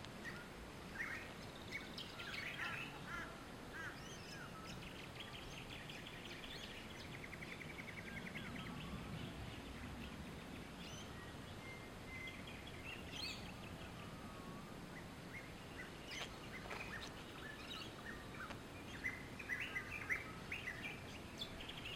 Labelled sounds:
Mangrove Honeyeater (Gavicalis fasciogularis)
- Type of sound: call